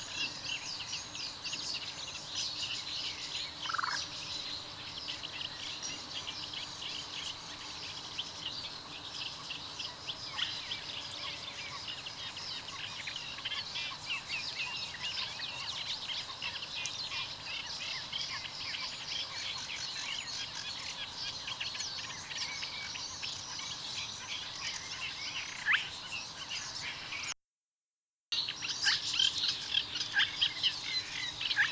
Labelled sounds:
Spotted Crake (Porzana porzana)
- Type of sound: song